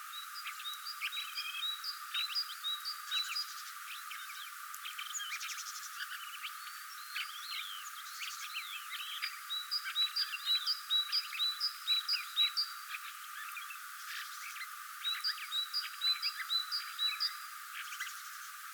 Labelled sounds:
Great Tit (Parus major)
- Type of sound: subsong